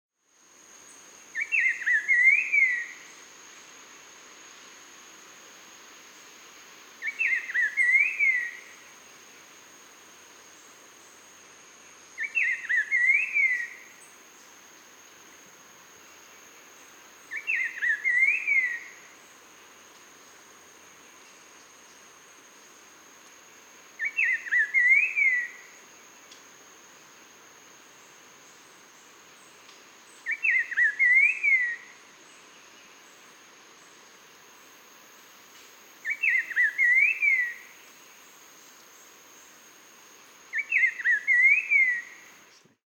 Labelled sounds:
Slate-colored Grosbeak (Saltator grossus)
- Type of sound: song
- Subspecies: saturatus
- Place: Panama Rainforest discovery center, Panama
- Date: 2015-02-25 14:00